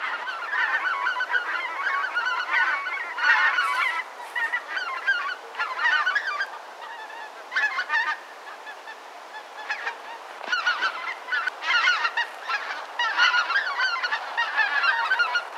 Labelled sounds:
Greater White-fronted Goose (Anser albifrons)
- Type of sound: nocturnal flight call
- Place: Växjö Municipality, Kronobergs län, Sweden
- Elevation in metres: 160
- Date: 2024-03-07 18:30